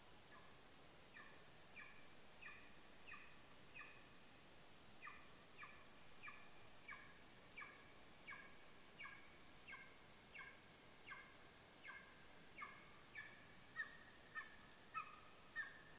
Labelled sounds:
Golden Eagle (Aquila chrysaetos)
- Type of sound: begging call
- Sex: female
- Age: adult
- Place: Lycksele Municipality, Västerbottens län, Sweden
- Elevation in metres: 220
- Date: 2022-04-16 18:00
- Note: A series of unmodified begging calls from an adult Golden Eagle during incubation. Based on the role of parents during breeding, it's likely the female who is begging for food from the male. Territory code: Lyk10AC; coordinates given are not for that site but for the center of Lycksele municipality. Habitat: hillside with coniferous forest of pine (Pinus sylvestris) and spruce (Picea abies), altidude: approx. 280 m asl